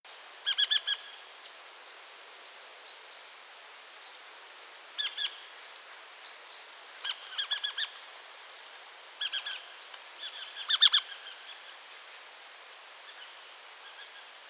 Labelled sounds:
Dusky Thrush (Turdus eunomus)
- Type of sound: call
- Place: Baikal Ringing Station, Tankhoy, Irkutsk, Russian Federation
- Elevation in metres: 440
- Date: 2018-05-15 08:43